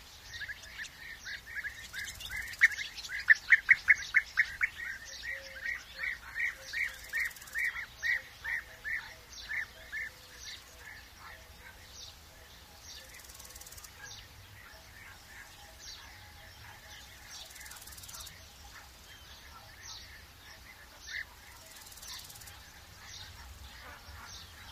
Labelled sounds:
European Bee-eater (Merops apiaster)